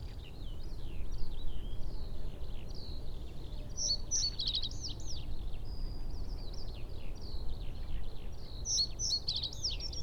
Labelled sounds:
Common Reed Bunting (Emberiza schoeniclus)
- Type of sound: song